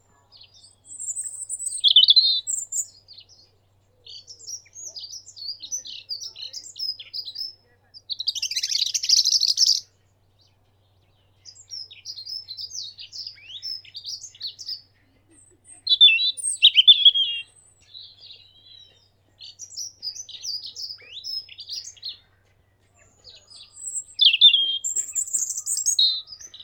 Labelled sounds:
European Robin (Erithacus rubecula)
- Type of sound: song
- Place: Great Britain (near Saint Mellons), Cardiff, Wales, United Kingdom
- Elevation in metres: 10
- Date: 2021-03-06 10:00